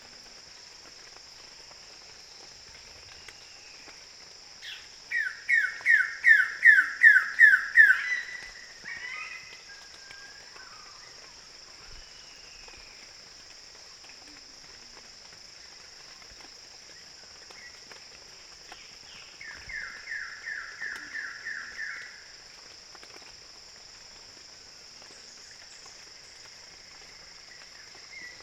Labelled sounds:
Wilson's Bird-of-paradise (Diphyllodes respublica)
- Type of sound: song